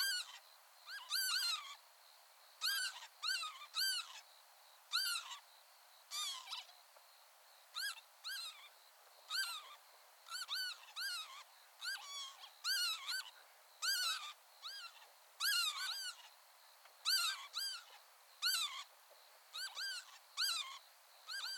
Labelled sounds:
Northern Lapwing (Vanellus vanellus)